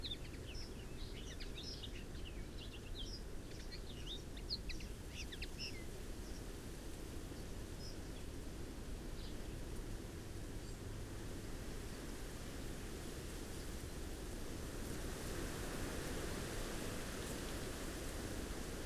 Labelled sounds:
Common Linnet (Linaria cannabina)
- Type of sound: call, flight call
- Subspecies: cannabina
- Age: adult
- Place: Ryedale District, (near Helperthorpe), North Yorkshire, England, United Kingdom
- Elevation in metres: 80
- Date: 2019-10-19 09:14
- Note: Linnet call ... parabolic ... not filtered ... background noise